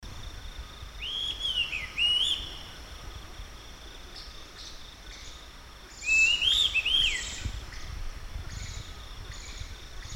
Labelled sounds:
Rufous-chinned Laughingthrush (Ianthocincla rufogularis)
- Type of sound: song
- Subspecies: rufogularis
- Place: Mo Chuu, Phunaka, Bhutan
- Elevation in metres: 1200
- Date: 2019-05-14 07:30